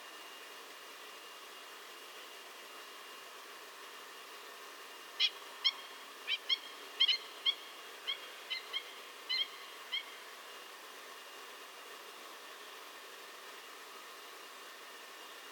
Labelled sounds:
Black-winged Stilt (Himantopus himantopus)
- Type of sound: nocturnal flight call
- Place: Plaça Vila VNG - Catalunya, Spain
- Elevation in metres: 20
- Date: 2021-06-25 02:18